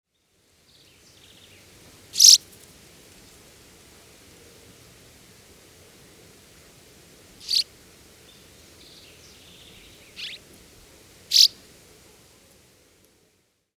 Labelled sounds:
Southern Rough-winged Swallow (Stelgidopteryx ruficollis)
- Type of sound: call
- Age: adult
- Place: Queimados, Rio de Janeiro, Brazil
- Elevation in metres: 60
- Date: 2020-08-18 10:21
- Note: Casal prox. ao ninho